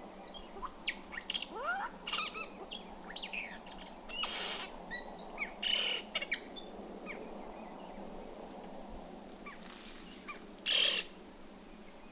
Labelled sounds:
Yellow-rumped Cacique (Cacicus cela)
- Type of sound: song